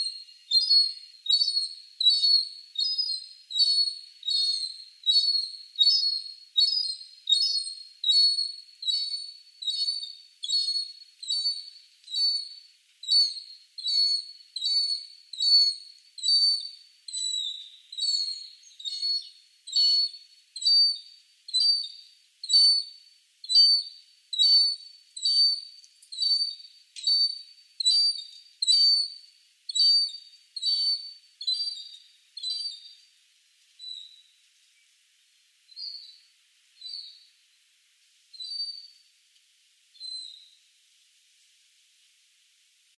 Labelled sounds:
Lesser Black-backed Gull (Larus fuscus)
- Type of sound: begging call